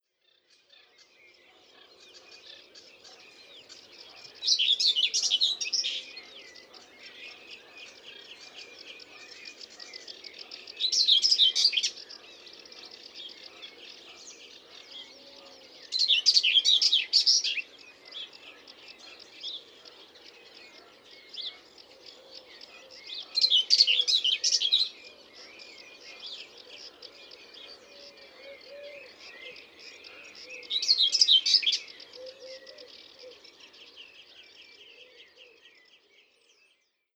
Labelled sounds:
Common Whitethroat (Curruca communis)
- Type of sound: song
- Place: Arrondissement des Sables-d'Olonne (near Notre-Dame-de-Monts), Vendée, Pays de la Loire, La Croix Givrand, France
- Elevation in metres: 0
- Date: 2021-05-07 07:36